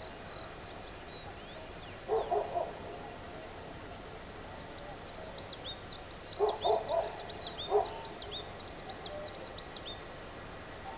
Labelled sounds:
Common Chiffchaff (Phylloscopus collybita)